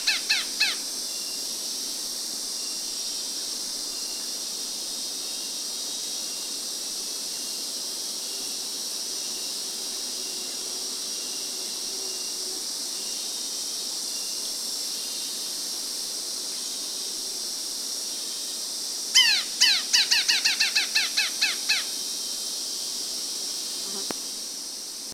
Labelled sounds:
Grey-hooded Flycatcher (Mionectes rufiventris)
- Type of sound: song